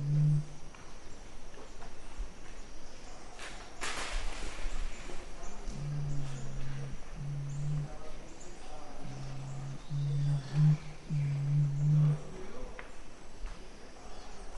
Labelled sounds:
Bare-faced Curassow (Crax fasciolata)
- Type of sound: song